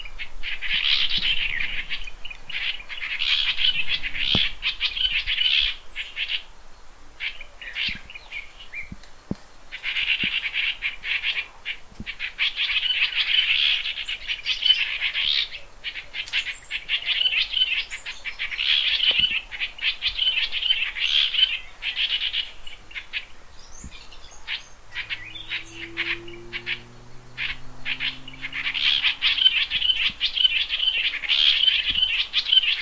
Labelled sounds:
Cape Batis (Batis capensis)
- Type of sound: call, song
- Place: Overstrand Local Municipality, Overberg District Municipality, Western Cape, South Africa
- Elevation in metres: 240
- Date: 2020-03-05 16:00
- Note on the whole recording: - 4-5 individuals in Milkwood - Video Mic Me on iPhone - noise reduction